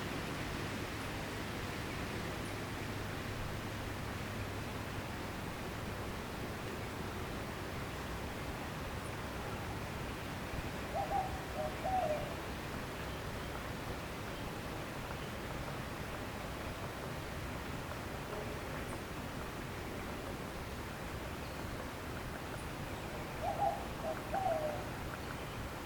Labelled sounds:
White-winged Dove (Zenaida asiatica)
- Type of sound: song